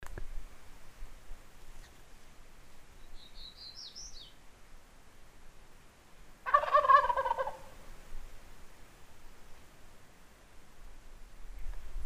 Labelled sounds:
Wild Turkey (Meleagris gallopavo)
- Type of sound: call
- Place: Garden Canyon, Fort Huachuca, Arizona, United States
- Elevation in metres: 1500
- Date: 2017-04-07 06:30
- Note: Two gobblers were calling back and forth in close proximity, posturing and flapping wings in agitated behavior